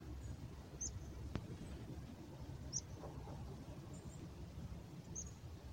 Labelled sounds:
Meadow Pipit (Anthus pratensis)
- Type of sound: flight call
- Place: Bilje, Općina Bilje, Osječko-baranjska županija, Croatia
- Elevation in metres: 90
- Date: 2020-10-20 09:30